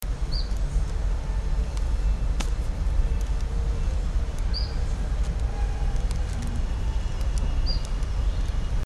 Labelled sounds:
Vermilion Flycatcher (Pyrocephalus obscurus)
- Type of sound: call
- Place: Lima, grounds of Museo de Historia Natural, Peru
- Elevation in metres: 100
- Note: All-black morph